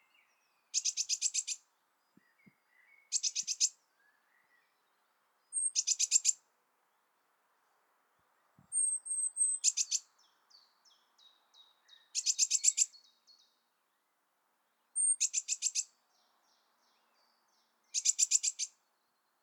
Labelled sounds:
Eurasian Blue Tit (Cyanistes caeruleus)
- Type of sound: call